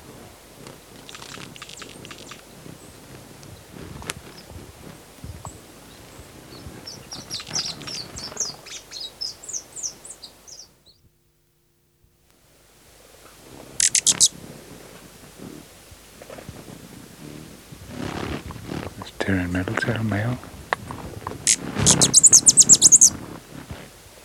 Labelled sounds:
Tyrian Metaltail (Metallura tyrianthina)
- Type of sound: call